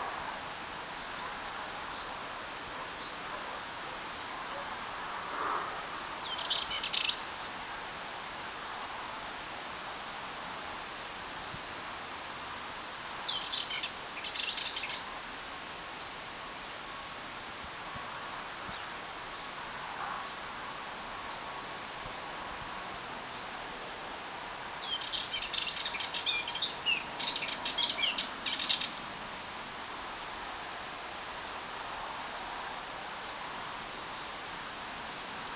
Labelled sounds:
Sardinian Warbler (Curruca melanocephala)
- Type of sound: song